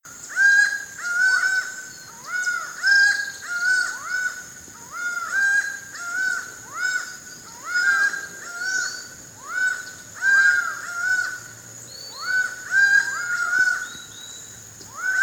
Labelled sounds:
Laughing Falcon (Herpetotheres cachinnans)
- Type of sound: song
- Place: Rancho Ania, Provincia de Guanacaste, Costa Rica
- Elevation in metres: 150
- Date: 2015-12-27 08:00
- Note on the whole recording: First two then three birds calling to each other. In big trees in fields at edge of Finca la Fortuna